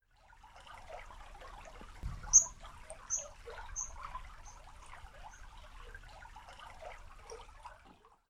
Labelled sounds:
White-throated Dipper (Cinclus cinclus)
- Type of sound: alarm call, call, flight call
- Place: Lixa do Alvão (near Vila Pouca de Aguiar), Vila Pouca de Aguiar, Vila Real District, Portugal
- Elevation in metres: 900
- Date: 2021-11-08 15:00